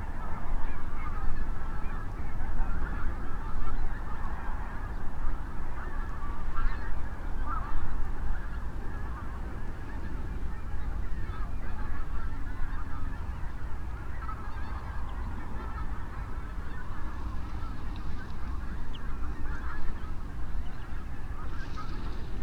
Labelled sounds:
Pink-footed Goose (Anser brachyrhynchus)